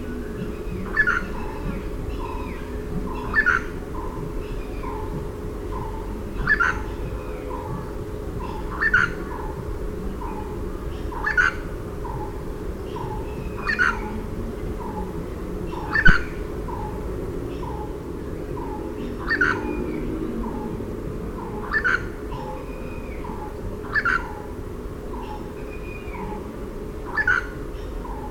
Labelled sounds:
Grey Treepie (Dendrocitta formosae)
- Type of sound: call